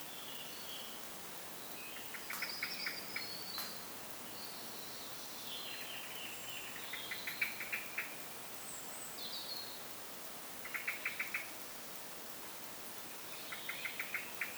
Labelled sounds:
Common Blackbird (Turdus merula)
- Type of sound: alarm call